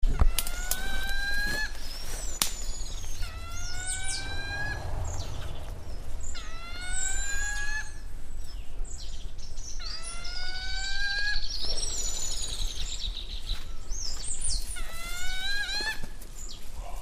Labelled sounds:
Grey-breasted Mountain Toucan (Andigena hypoglauca)
- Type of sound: call
- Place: road to Balsas just above Leimebamba, Amazonas, Peru
- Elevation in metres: 2800
- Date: 2013-06-15 08:00